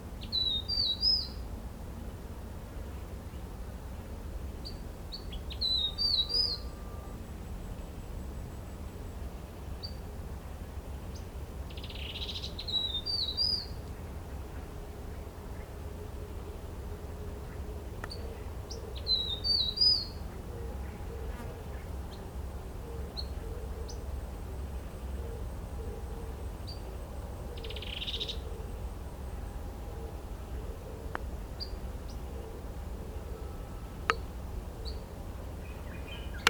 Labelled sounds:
Vinous-throated Parrotbill (Sinosuthora webbiana)
- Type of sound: song